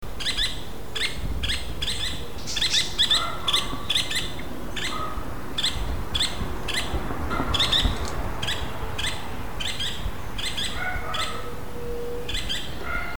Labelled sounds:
Yellow-fronted Woodpecker (Melanerpes flavifrons)
- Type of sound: call
- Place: Parque Ecológico Colônia Mineira, Apucarana - PR, Brazil
- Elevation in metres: 550
- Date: 2010-04-07 8:49